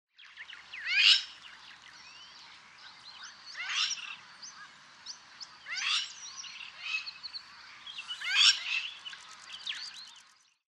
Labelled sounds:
Crowned Lapwing (Vanellus coronatus)
- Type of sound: call
- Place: Nylsvley Nature Reserve, Limpopo, South Africa
- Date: 2013-02-03 08:00